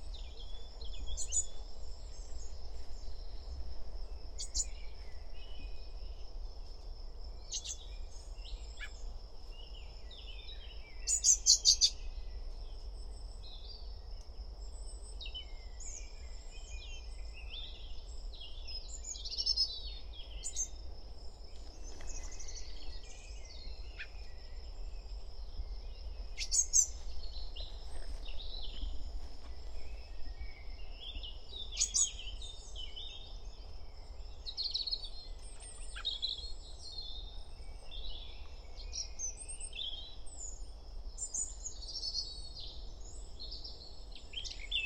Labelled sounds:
Common Blackbird (Turdus merula)